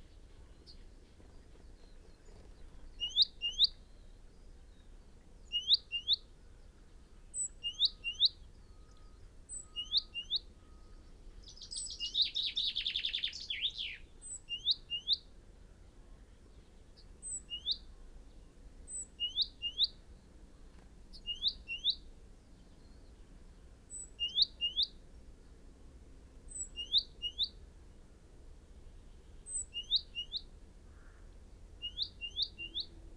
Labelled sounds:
Great Tit (Parus major)
- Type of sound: call